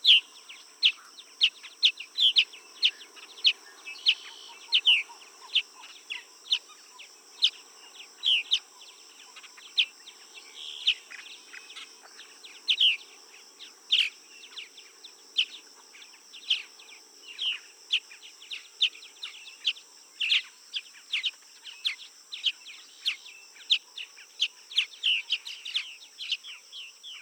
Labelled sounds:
Purple Martin (Progne subis)
- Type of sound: call